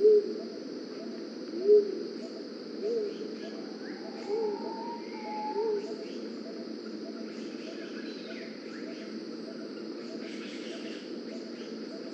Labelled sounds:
Black-chinned Fruit Dove (Ptilinopus leclancheri)
- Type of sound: song